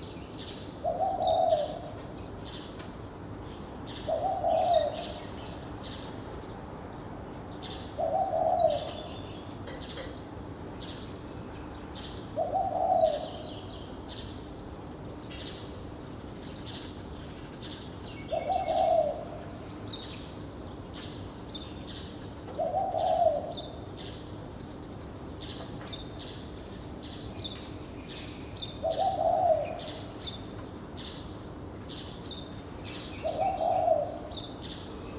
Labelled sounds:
Spotted Dove (Spilopelia chinensis)
- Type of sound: song